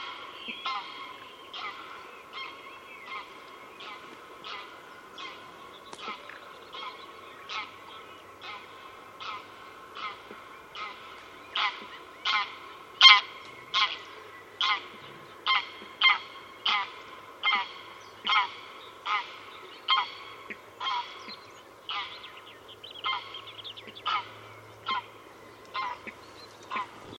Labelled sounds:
Greylag Goose (Anser anser)
- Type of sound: call